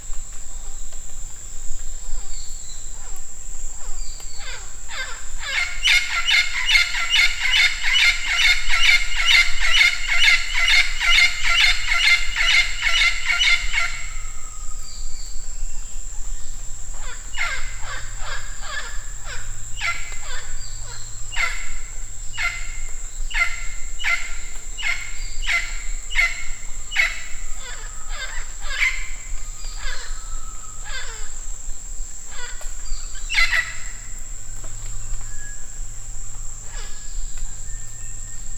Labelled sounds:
Southern Mealy Amazon (Amazona farinosa)
- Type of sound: song
- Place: Pipeline Road, Soberania National Park, Panama
- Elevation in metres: 70
- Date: 2018-07-03 07:38
- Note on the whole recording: About 5 minutes later, these parrots sang the species' diagnostic "chink-chink chonk-chonk" calls